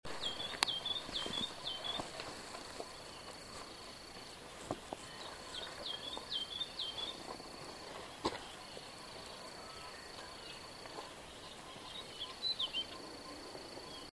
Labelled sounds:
White-browed Crombec (Sylvietta leucophrys)
- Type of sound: call
- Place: Ruhija, Bwindi Impenetrable Forest, Kisoro, Western Region, Uganda
- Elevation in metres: 2400
- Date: 2012-06-02 11:00
- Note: Seen along the trail from Gorilla Camp